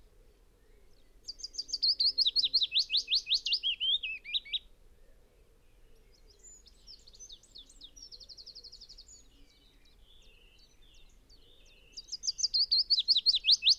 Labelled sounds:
Willow Warbler (Phylloscopus trochilus)
- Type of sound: song